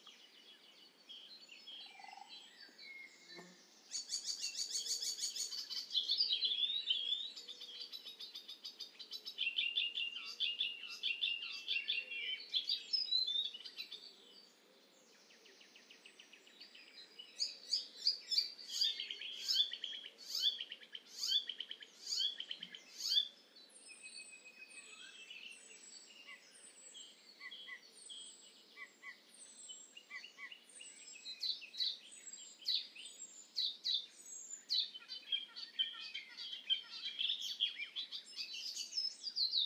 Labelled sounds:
Icterine Warbler (Hippolais icterina)
- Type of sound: song